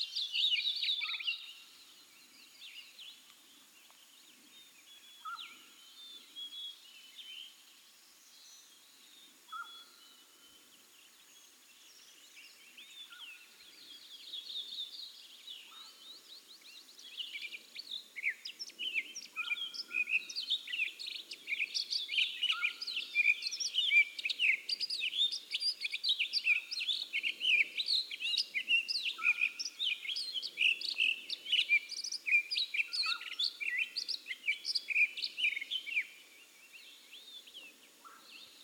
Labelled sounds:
Townsend's Solitaire (Myadestes townsendi)
- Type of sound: song